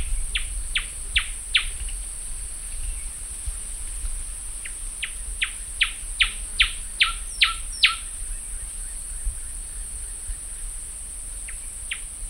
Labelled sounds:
Rusty-breasted Whistler (Pachycephala fulvotincta)
- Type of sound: song